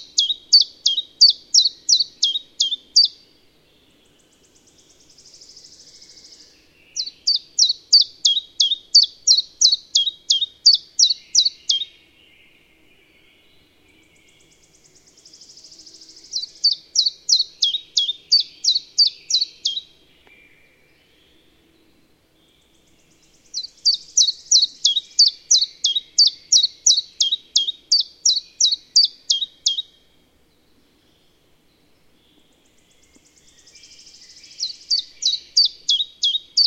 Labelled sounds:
Common Chiffchaff (Phylloscopus collybita)
- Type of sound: song